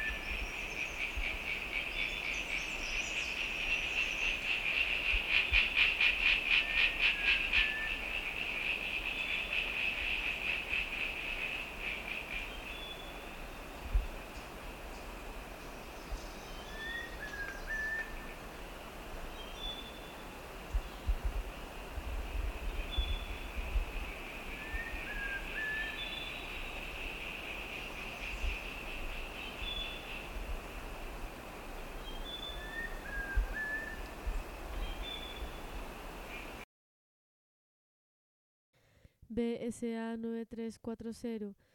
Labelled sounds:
Chestnut-crowned Antpitta (Grallaria ruficapilla)